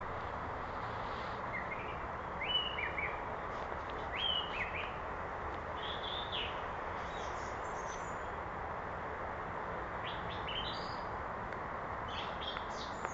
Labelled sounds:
Song Thrush (Turdus philomelos)
- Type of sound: song
- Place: Cheboksary, Russian Federation
- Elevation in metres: 140
- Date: 2013-06-26 20:30